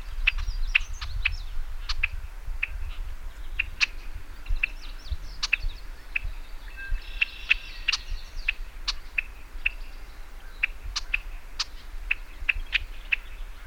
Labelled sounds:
Red-winged Blackbird (Agelaius phoeniceus)
- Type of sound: call